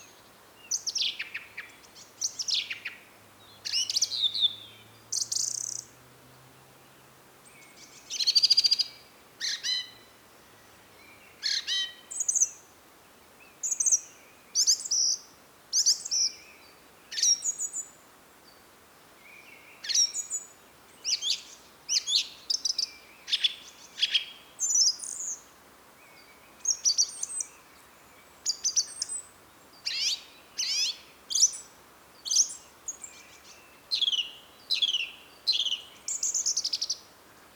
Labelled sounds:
Song Thrush (Turdus philomelos)
- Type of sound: song